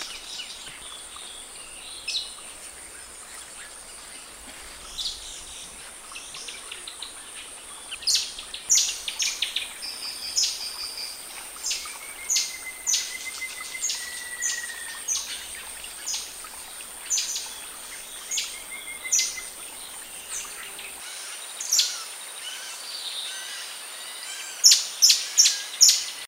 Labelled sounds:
Bernier's Vanga (Oriolia bernieri)
- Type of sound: call